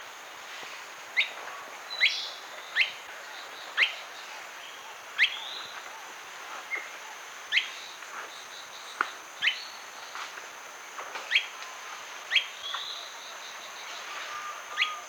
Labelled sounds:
Slender-footed Tyrannulet (Zimmerius gracilipes)
- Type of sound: call
- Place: Lago Sandoval, Madre de Dios, Peru
- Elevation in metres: 150
- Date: 2002-07-23
- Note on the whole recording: calls and short song at end